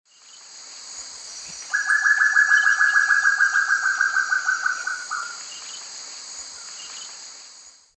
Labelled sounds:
Striated Antthrush (Chamaeza nobilis)
- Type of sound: alarm call
- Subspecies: rubida
- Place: Sucumbíos: 'La Selva Jungle Lodge', n bank Río Napo, Ecuador
- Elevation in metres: 220